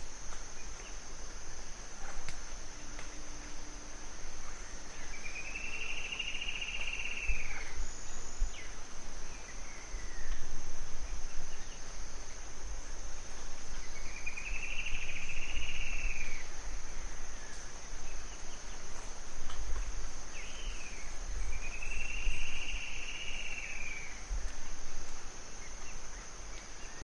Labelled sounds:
Pygmy Antwren (Myrmotherula brachyura)
- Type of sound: song